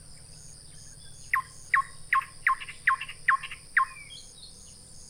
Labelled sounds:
Bold-striped Tit-Babbler (Mixornis bornensis)
- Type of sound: song
- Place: Bakalalan, Sarawak, Borneo, Malaysia
- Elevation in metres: 1100
- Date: 2019-06-20 06:00